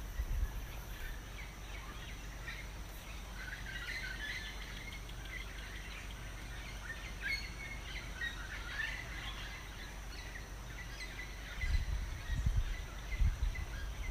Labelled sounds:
Red-lored Amazon (Amazona autumnalis)
- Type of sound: call